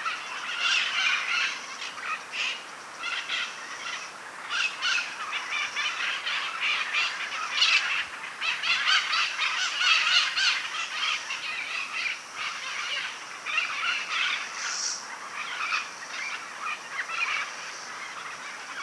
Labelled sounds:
Mitred Parakeet (Psittacara mitratus)